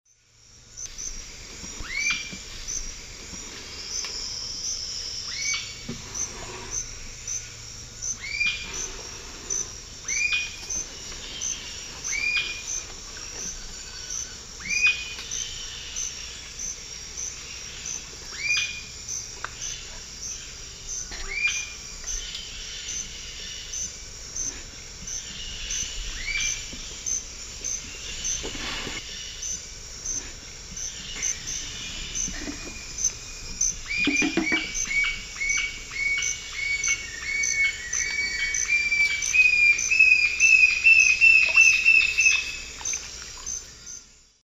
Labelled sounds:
White-chinned Jacamar (Galbula tombacea)
- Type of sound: call, song
- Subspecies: tombacea
- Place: Sucumbíos: 'Sacha Lodge', n bank Río Napo, Ecuador
- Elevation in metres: 220